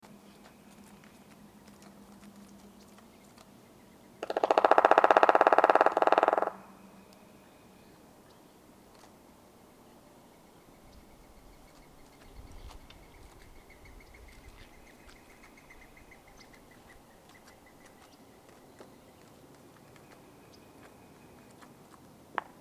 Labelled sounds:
Black-backed Woodpecker (Picoides arcticus)
- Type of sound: drumming
- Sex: male
- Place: Mammoth Lakes, Mono County, California, United States
- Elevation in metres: 2300
- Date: 2015-05-20 08:45